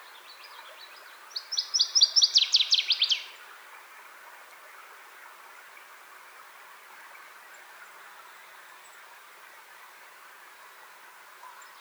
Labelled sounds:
Northern Waterthrush (Parkesia noveboracensis)
- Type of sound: song